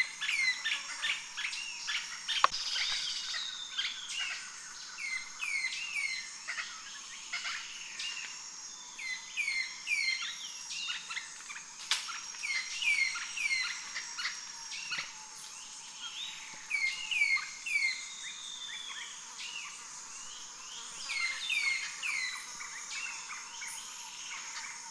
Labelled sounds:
Eastern Woodhaunter (Automolus subulatus)
- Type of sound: song